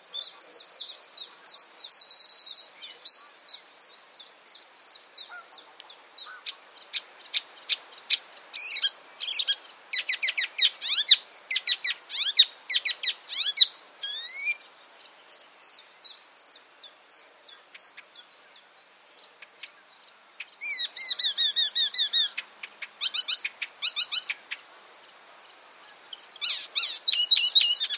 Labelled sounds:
Icterine Warbler (Hippolais icterina)
- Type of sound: song